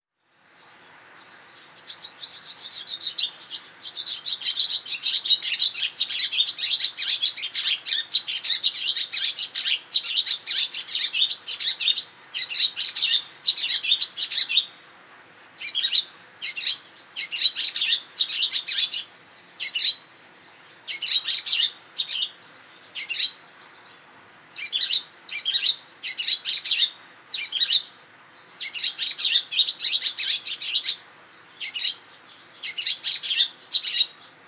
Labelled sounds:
Barn Swallow (Hirundo rustica)
- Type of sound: dawn song
- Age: adult
- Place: Patagonia, Santa Cruz County, Arizona, United States
- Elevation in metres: 1200
- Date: 2022-05-03 04:30
- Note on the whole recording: Barn Swallows singing from nesting area under building eaves pre-dawn